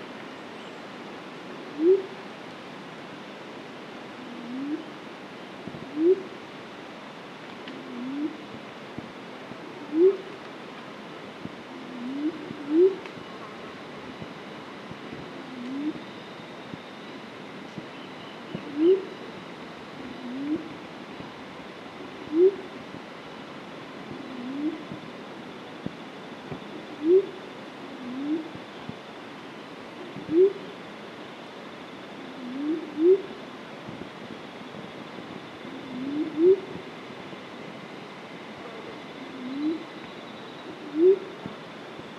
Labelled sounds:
Red-eared Fruit Dove (Ptilinopus fischeri)
- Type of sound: song